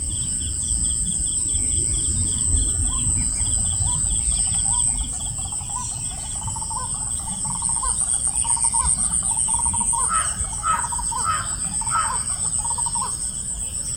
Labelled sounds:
White-breasted Waterhen (Amaurornis phoenicurus)
- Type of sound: call
- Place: IIT Madras, Chennai, Tamil Nadu, India
- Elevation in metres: 10
- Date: 2015-10-10 06:00